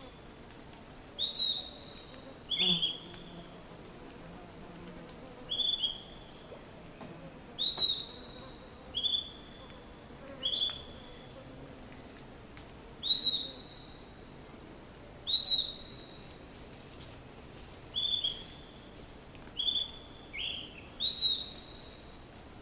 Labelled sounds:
Piratic Flycatcher (Legatus leucophaius)